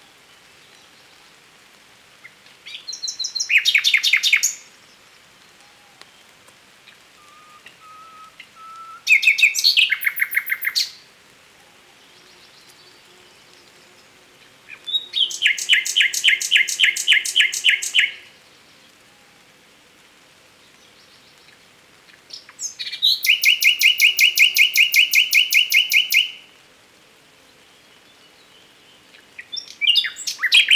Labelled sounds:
Common Nightingale (Luscinia megarhynchos)
- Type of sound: song